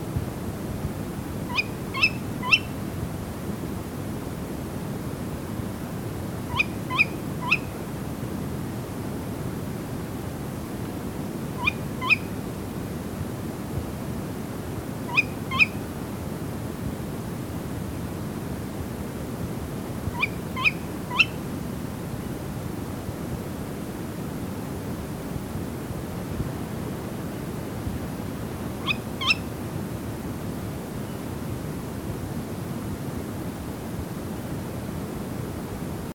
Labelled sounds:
Tawny Owl (Strix aluco)
- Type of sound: call